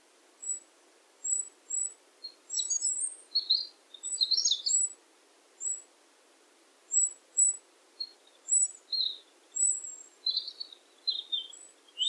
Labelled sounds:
European Robin (Erithacus rubecula)
- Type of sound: song